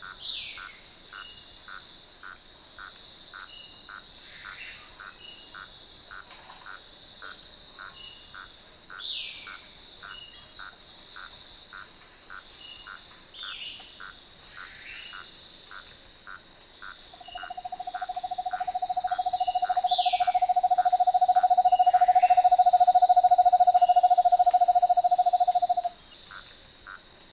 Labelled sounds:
Foothill Screech Owl (Megascops roraimae)
- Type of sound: song